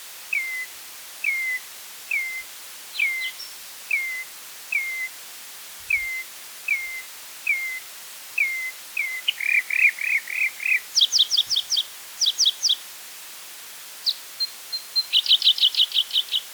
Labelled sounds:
Northern Mockingbird (Mimus polyglottos)
- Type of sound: song
- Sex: male
- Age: adult
- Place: Cucomungo Canyon, Inyo County, California, United States
- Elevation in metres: 1800
- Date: 2022-06-06 08:00
- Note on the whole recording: Audio-technica ATR 6550 mic Tascam Dr-05 Audacity